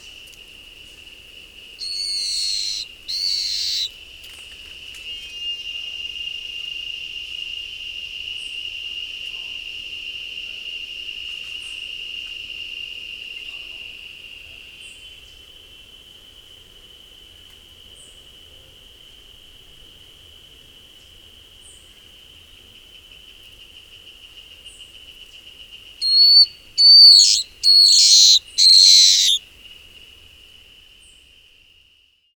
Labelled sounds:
Scaled Antbird (Drymophila squamata)
- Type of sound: song